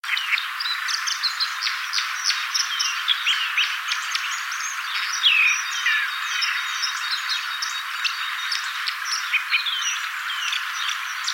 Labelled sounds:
White-throated Dipper (Cinclus cinclus)
- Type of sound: song
- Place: Muri bei Bern, Bern, Bern, Switzerland
- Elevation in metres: 500
- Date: 2016-03-18 10:00